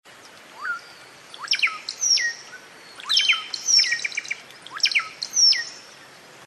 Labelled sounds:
Scrub Blackbird (Dives warczewiczi)
- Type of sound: Song
- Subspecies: warczewiczi
- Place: Carretera Limón - La Victoria, Macará, Loja, Ecuador
- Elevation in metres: 550
- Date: 2011-11-19 08:30